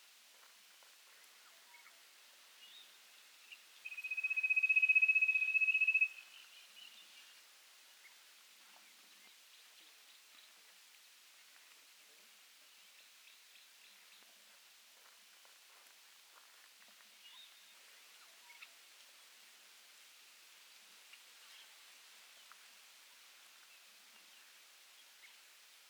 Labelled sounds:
Trilling Cisticola (Cisticola woosnami)
- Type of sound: song